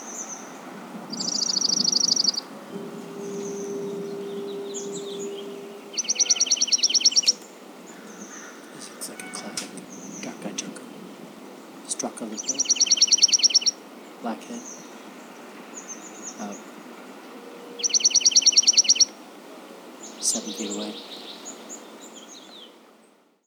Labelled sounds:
Dark-eyed Junco (Junco hyemalis)
- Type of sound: song